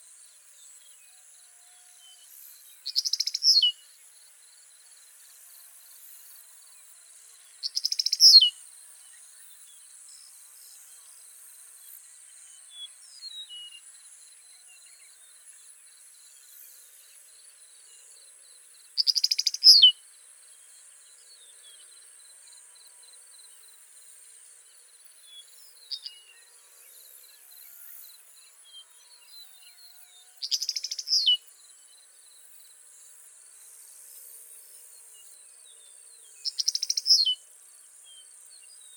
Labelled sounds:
Eastern Meadowlark (Sturnella magna)